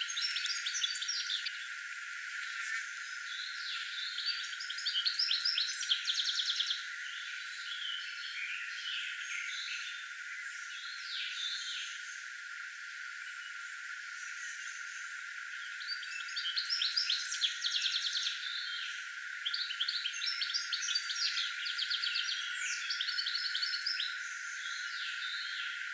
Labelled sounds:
European Goldfinch (Carduelis carduelis)
- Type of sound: song